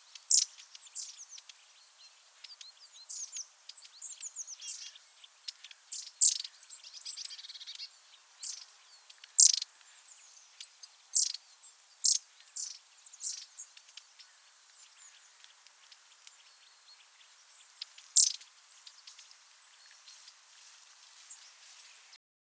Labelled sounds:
Long-tailed Tit (Aegithalos caudatus)